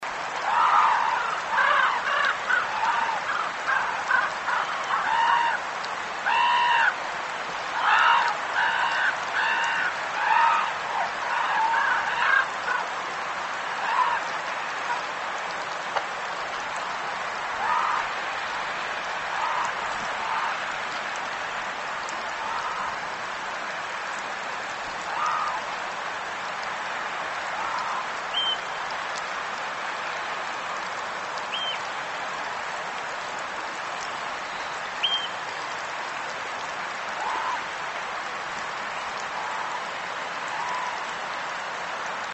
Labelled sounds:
Northern Raven (Corvus corax)
- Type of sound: alarm call
- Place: Upper Dall Glacier, Alaska, United States
- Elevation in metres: 1241
- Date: 2010-07-07 08:34
- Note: Probably a predatory alarm call, as Hoary Marmot alarm calls can also be heard at the end of the clip. Record was taken on the medial moraine of the Dall Glacier, a non-vegetated area of rock and ice